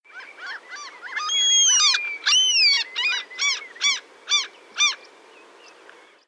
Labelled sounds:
Common Gull (Larus canus)
- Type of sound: call, flight call, song
- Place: Lierne, Trøndelag, Norway
- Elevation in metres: 340
- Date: 2020-05-20 18:30